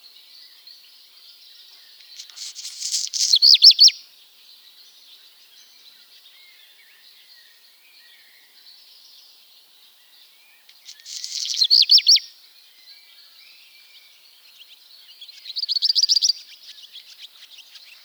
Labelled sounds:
Black Redstart (Phoenicurus ochruros)
- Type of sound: song